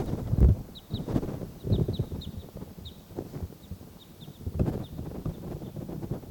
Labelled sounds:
Red Crossbill (Loxia curvirostra)
- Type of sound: flight call
- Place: Great Britain, Aberdeenshire, Scotland, United Kingdom
- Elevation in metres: 300
- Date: 2020-03-03 13:00
- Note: Possible N2/Type E